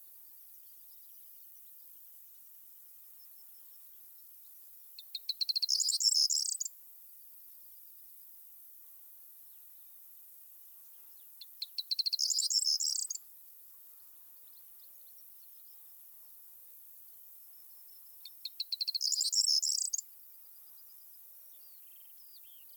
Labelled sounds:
Corn Bunting (Emberiza calandra)
- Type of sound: song